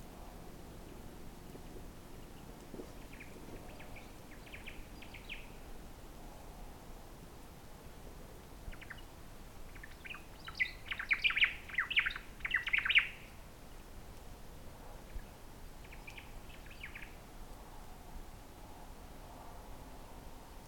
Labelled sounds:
Omao (Myadestes obscurus)
- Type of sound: song